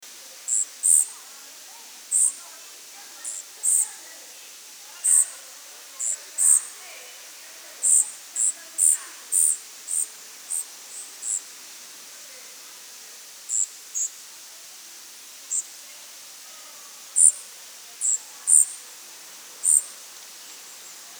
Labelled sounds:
Mediterranean Flycatcher (Muscicapa tyrrhenica)
- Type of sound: call
- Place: above Aritzo, Sardegna, Italy
- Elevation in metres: 1000
- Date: 2018-08-05